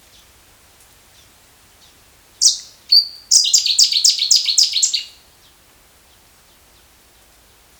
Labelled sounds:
Cetti's Warbler (Cettia cetti)
- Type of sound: song
- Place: Santa Maria, Tavira, Faro, Portugal
- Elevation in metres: 10
- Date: 2018-10-18 14:54